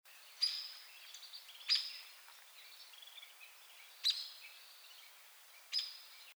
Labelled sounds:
Hairy Woodpecker (Leuconotopicus villosus)
- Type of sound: call
- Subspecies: hyloscopus
- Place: La Corona Arriba, Sierra San Pedro Martir, Baja California, Mexico
- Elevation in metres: 2500
- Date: 2012-08-17 06:47
- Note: four regular calls given in flight; subspecies scrippsae no longer recognized by IOC (described by Huey, used by Grinnell)